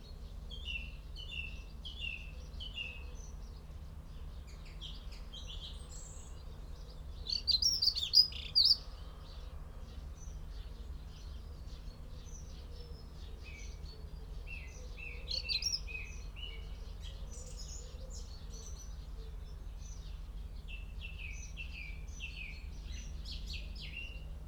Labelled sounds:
Dunnock (Prunella modularis)